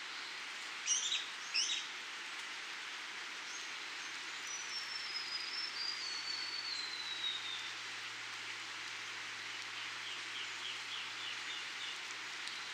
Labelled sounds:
Serra do Mar Tyrannulet (Phylloscartes difficilis)
- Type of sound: song